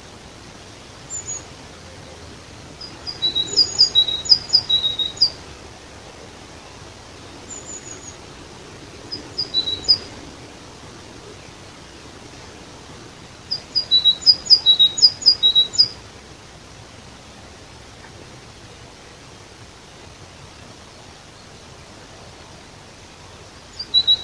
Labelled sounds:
Great Tit (Parus major)
- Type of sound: song